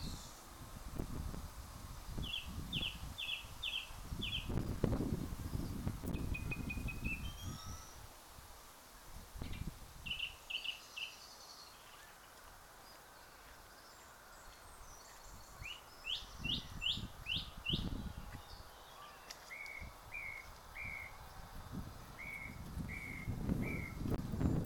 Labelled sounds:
Song Thrush (Turdus philomelos)